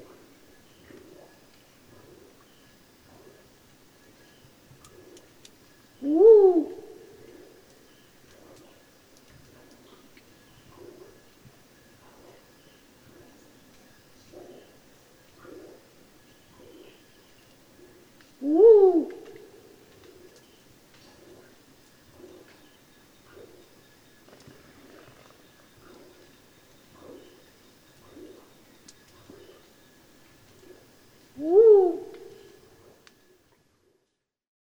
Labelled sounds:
African Wood Owl (Strix woodfordii)